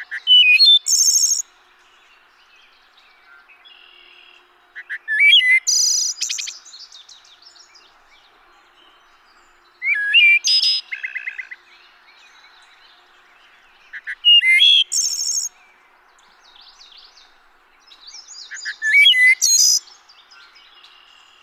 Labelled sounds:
Wood Thrush (Hylocichla mustelina)
- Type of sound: song